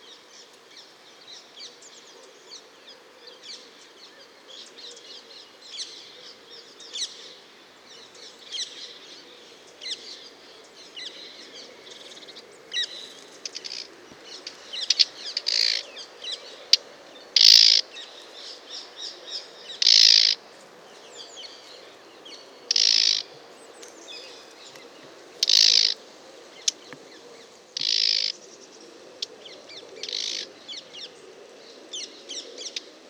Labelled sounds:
Marsh Warbler (Acrocephalus palustris)